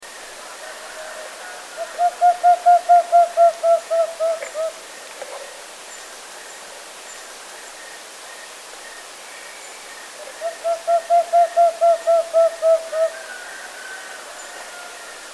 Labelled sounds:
Whiskered Screech Owl (Megascops trichopsis)
- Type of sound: song
- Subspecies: trichopsis
- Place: NE slope Volcan de Fuego, Jalisco, Mexico
- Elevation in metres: 2000
- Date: 2015-04-06 05:53